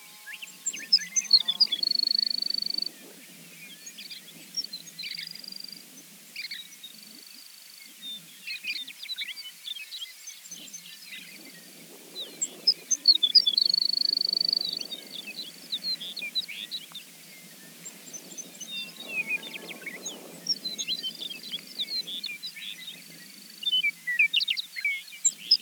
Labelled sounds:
Baird's Sparrow (Centronyx bairdii)
- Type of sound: song